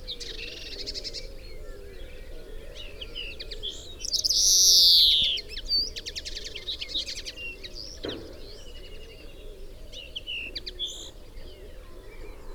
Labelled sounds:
European Greenfinch (Chloris chloris)
- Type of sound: call